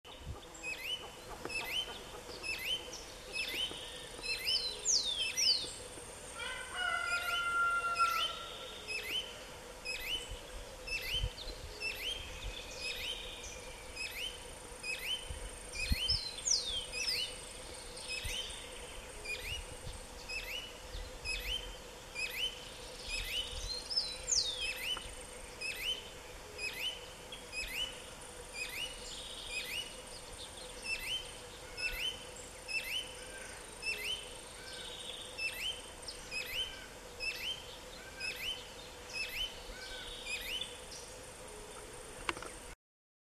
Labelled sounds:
Green-backed Becard (Pachyramphus viridis)
- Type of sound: call
- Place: Tacuarembo, Uruguay
- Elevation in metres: 130
- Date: 2014-11-23 07:30